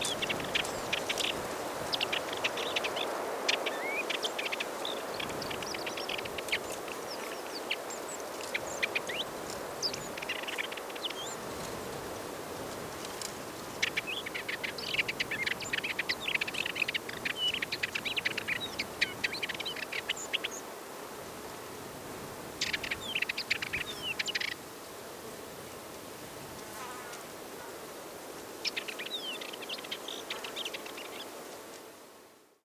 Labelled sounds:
Tristram's Warbler (Curruca deserticola)
- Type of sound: subsong